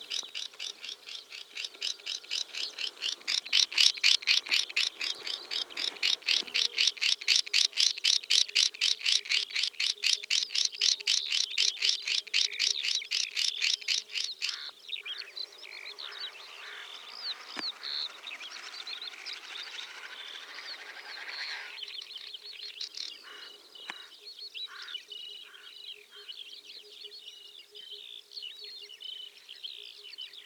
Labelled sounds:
Swinhoe's Snipe (Gallinago megala)
- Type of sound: display, song
- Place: Kabansky District, Buryatiya Republits, Russian Federation
- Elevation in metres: 460
- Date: 2019-06-22 05:00